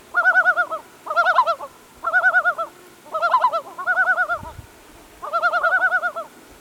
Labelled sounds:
Yellow-billed Loon (Gavia adamsii)
- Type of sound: duet
- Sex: female, male
- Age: adult
- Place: near 'Island Lake', North Slope, Alaska, United States
- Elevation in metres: 900
- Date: 2023-07-27 13:00